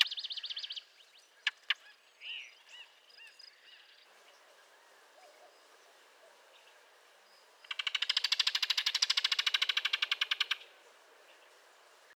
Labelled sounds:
Cactus Wren (Campylorhynchus brunneicapillus)
- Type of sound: call